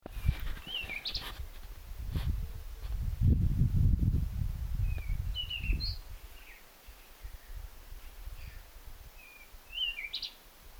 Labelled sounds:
Cape Robin-Chat (Cossypha caffra)
- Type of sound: call, imitate other birds, song
- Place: Bankfontein campsite, Luckhof, Free State, South Africa
- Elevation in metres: 1200
- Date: 2018-05-09 17:30